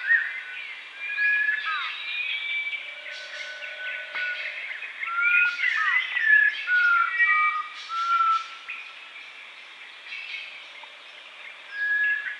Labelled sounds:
Blue-shouldered Robin-Chat (Cossypha cyanocampter)
- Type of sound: song
- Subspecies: bartteloti
- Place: Zimmerman Plot, Kakamega Forest, Kenya
- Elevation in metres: 1600
- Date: 2018-11-23 07:25